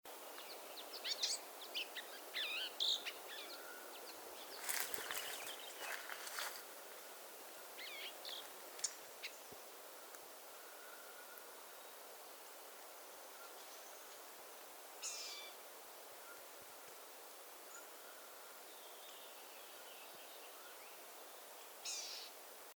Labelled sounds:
Blue-grey Gnatcatcher (Polioptila caerulea)
- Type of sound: call, song
- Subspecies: amoenissima
- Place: Mexico La Corona Arriba, Sierra San Pedro Martir, Baja California, Mexico
- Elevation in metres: 2500
- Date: 2006-05-10